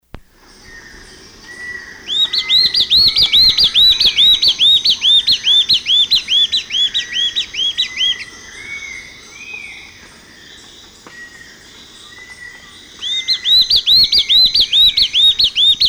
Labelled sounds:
Spot-backed Antbird (Hylophylax naevius)
- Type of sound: song
- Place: Reserva Extrativista Alto Juruá. Lago Acuriá, Brazil
- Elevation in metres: 220
- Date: 1999-09-25 06:17
- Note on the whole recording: várzea forest - same bird as recorded in XC308075